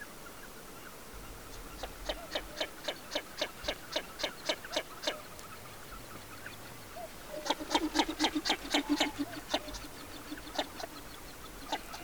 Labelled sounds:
Northern Shoveler (Spatula clypeata)
- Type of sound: call, flight call
- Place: Ławki Swamp, Biebrza National Park, Podlaskie Voivodeship, Poland
- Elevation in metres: 100
- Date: 2015-05-24 22:00
- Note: In flight looked like a duck